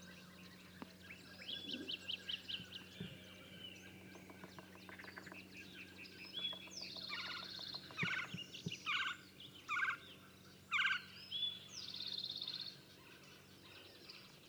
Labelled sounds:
Northern Raven (Corvus corax)
- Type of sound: call